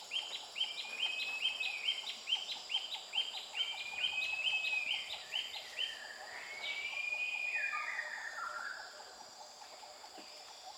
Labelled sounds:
Crested Partridge (Rollulus rouloul)
- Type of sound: call
- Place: Mt. Trusmadi Forest Reserve, Malaysia
- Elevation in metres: 1300
- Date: 2023-03-28 07:19